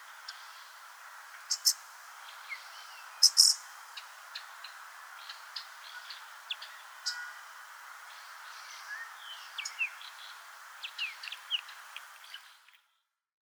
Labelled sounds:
Black-breasted Thrush (Turdus dissimilis)